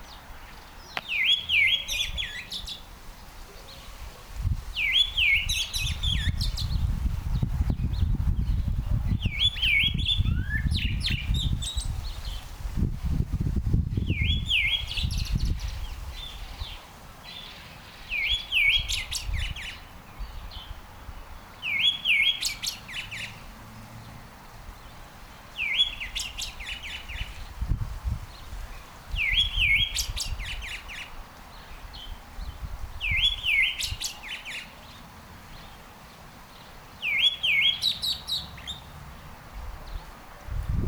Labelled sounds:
Karoo Thrush (Turdus smithi)
- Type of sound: song